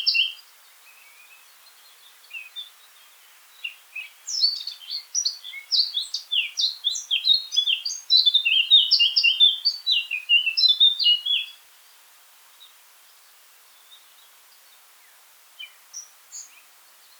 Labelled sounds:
Eurasian Blackcap (Sylvia atricapilla)
- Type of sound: song